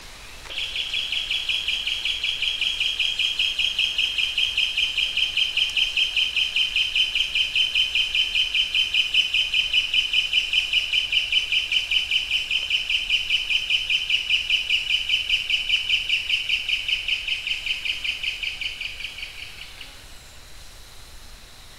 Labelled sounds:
Tawny-winged Woodcreeper (Dendrocincla anabatina)
- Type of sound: song
- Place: Bonampak, Chiapas, Mexico
- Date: 2003-04-10 17:30
- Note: ID certainty 100%. (Archiv. tape 165 side B track 2 seq. A)